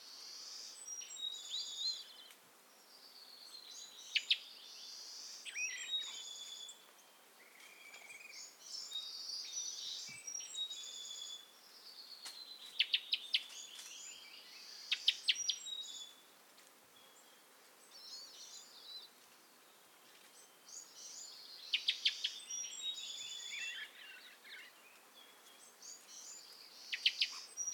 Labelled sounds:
Hermit Thrush (Catharus guttatus)